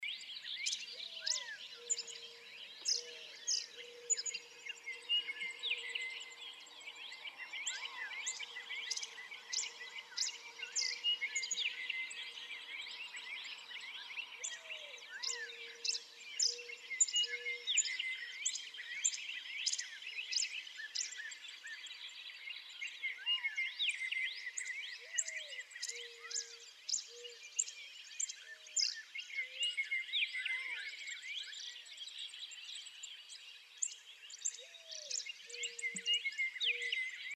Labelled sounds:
Botteri's Sparrow (Peucaea botterii)
- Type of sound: song
- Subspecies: arizonae
- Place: State Line Road, Hidalgo County, New Mexico, United States
- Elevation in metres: 1200
- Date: 2015-06-10 04:49
- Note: short and not very good recording, but this is all the Botteri's was doing this morning in lengthy dawn singing, the chatter song without any bouncing ball; more is in the background of other recordings (Scott's Oriole, Bendire's Thrasher)